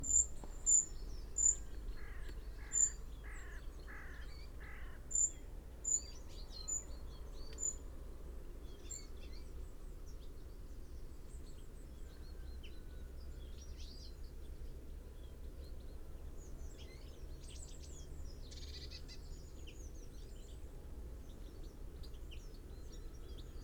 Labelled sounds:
Eurasian Treecreeper (Certhia familiaris)
- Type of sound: call
- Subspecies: britannica
- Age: adult
- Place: Ryedale District, (near West Lutton), North Yorkshire, England, United Kingdom
- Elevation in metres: 90
- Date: 2019-09-22 09:07
- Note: Treecreeper call ... parabolic ... not filtered ... background noise